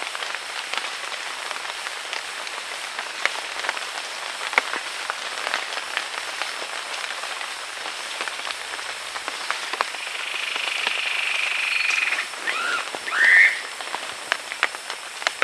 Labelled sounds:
Cryptic Treehunter (Cichlocolaptes mazarbarnetti)